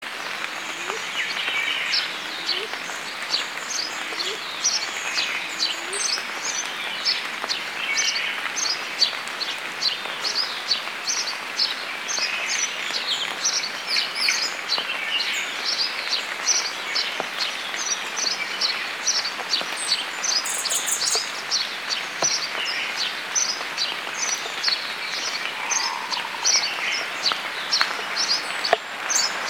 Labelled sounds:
House Sparrow (Passer domesticus)
- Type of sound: call, song
- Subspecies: rufidorsalis
- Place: Curepipe, Plaines Wilhems, Mauritius
- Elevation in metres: 600
- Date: 2014-11-18 10:00